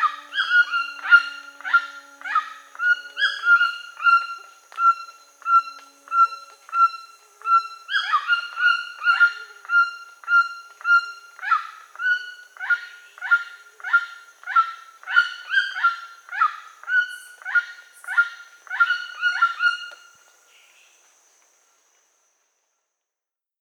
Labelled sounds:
White-throated Toucan (Ramphastos tucanus)
- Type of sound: song